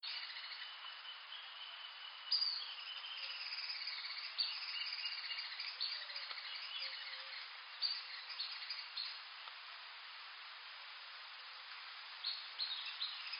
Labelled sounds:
White-throated Spadebill (Platyrinchus mystaceus)
- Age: adult
- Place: Apia, Apía, Risaralda, Colombia
- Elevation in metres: 2000
- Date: 2021-10-24 10:30